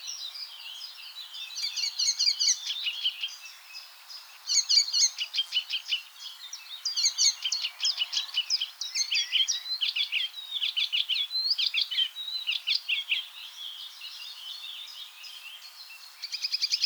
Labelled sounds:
Icterine Warbler (Hippolais icterina)